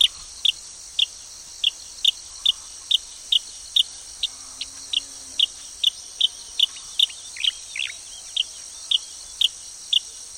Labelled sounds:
Striated Grassbird (Megalurus palustris)
- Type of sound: song
- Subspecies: forbesi
- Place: Mount Kitanglad, Mindanao, Philippines
- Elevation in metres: 2500
- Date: 2015-01-21 09:00